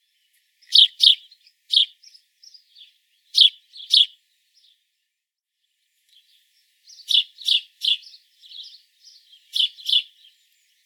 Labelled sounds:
House Sparrow (Passer domesticus)